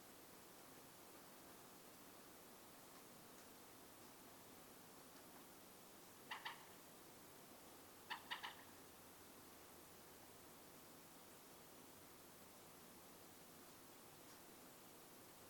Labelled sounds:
Common Moorhen (Gallinula chloropus)
- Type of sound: nocturnal flight call
- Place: Kreisfreie Stadt Kaiserslautern (near Kaiserslautern), Rheinland-Pfalz, Germany
- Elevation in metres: 280
- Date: 2021-05-22 02:30